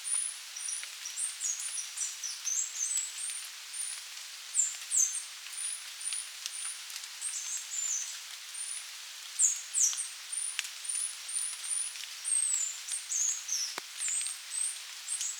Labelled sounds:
Olive Finch (Arremon castaneiceps)
- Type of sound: song